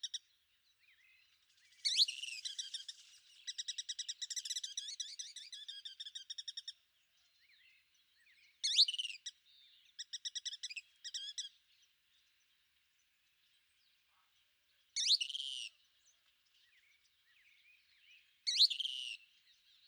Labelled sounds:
Thick-billed Kingbird (Tyrannus crassirostris)